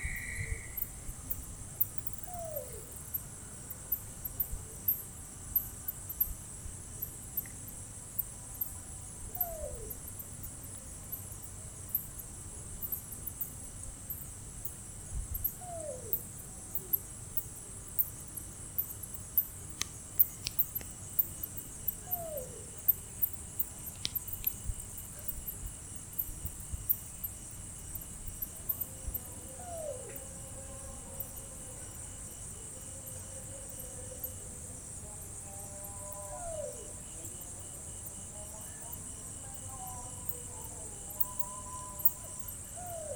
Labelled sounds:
Northern White-faced Owl (Ptilopsis leucotis)